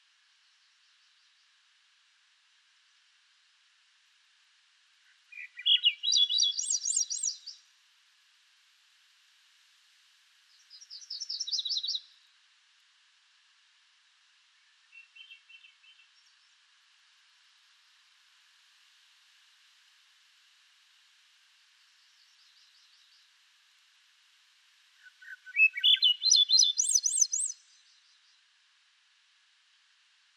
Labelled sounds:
Swainson's Thrush (Catharus ustulatus)
- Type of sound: song